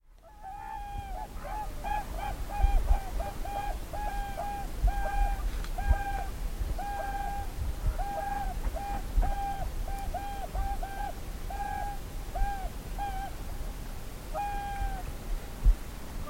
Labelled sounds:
Whooper Swan (Cygnus cygnus)
- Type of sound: call, flight call, song
- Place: Kobben, Hanko, Uusimaa, Finland
- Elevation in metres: 10
- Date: 2016-11-12 13:14